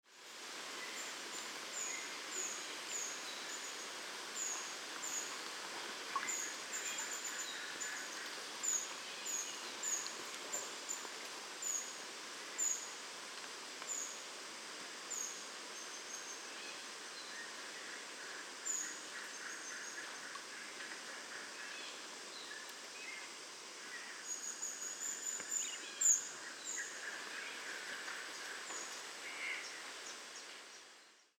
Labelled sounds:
African Dwarf Kingfisher (Ispidina lecontei)
- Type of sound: call
- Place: Ankasa NR, Ghana
- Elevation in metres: 100
- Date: 2017-11-08 14:12